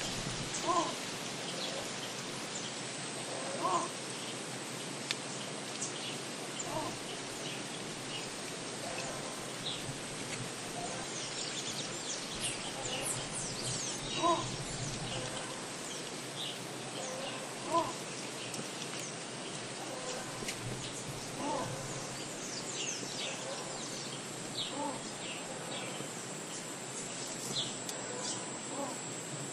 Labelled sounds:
Least Bittern (Ixobrychus exilis)
- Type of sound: song